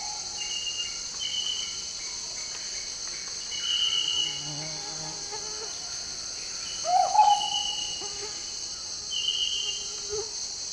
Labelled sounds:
Marbled Wood Quail (Odontophorus gujanensis)
- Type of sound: song